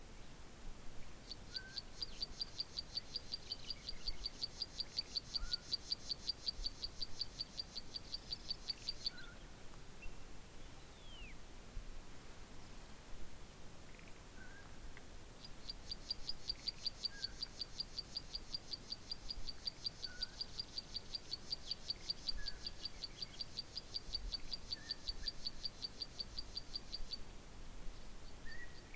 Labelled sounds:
Black-chested Prinia (Prinia flavicans)
- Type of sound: song
- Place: Augrabies Falls National Park, Northern Cape, South Africa
- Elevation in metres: 550
- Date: 2014-08-21 16:00